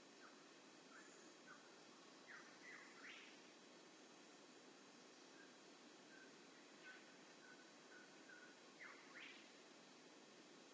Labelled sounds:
Black-chinned Whistler (Pachycephala mentalis)
- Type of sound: song